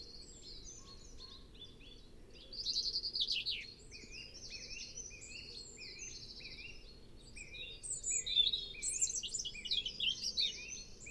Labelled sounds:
European Robin (Erithacus rubecula)
- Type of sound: song
- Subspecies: melophilus
- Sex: male
- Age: adult
- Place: Ryedale District (near West Lutton), North Yorkshire, England, United Kingdom
- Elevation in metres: 100
- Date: 2022-04-17 06:31
- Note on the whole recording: Robin song ... not edited ...background noise